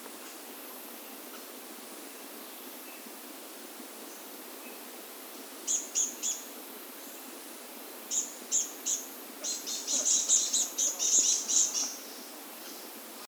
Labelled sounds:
Golden-crowned Warbler (Basileuterus culicivorus)
- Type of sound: call